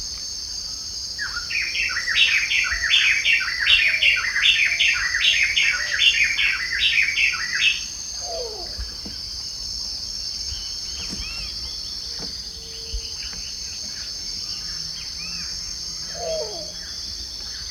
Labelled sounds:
Zigzag Heron (Zebrilus undulatus)
- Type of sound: call